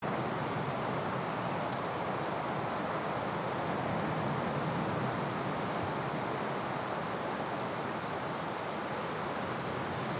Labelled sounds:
Blyth's Reed Warbler (Acrocephalus dumetorum)
- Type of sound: call
- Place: Unst, Shetland Islands, Scotland, United Kingdom
- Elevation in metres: 20
- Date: 2020-08-18 09:30